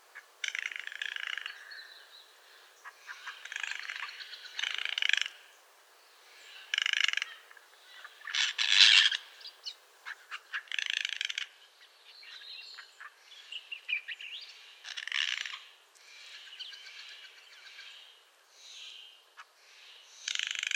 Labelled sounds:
Steller's Jay (Cyanocitta stelleri)
- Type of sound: call